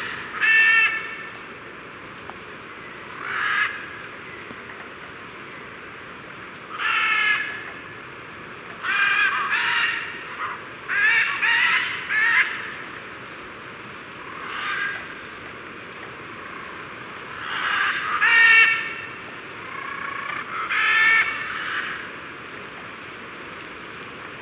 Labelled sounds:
Military Macaw (Ara militaris)